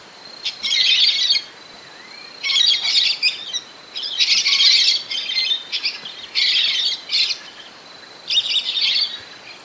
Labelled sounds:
Pileated Parrot (Pionopsitta pileata)
- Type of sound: flight call, song
- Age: adult
- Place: Estrada Ribeirão do Tigre, Rio dos Cedros, Santa Catarina, Brazil
- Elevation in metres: 650
- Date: 2022-05-14 8:01